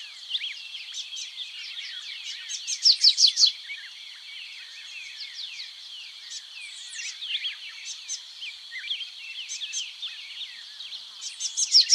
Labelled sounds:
Drab Seedeater (Sporophila simplex)
- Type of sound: song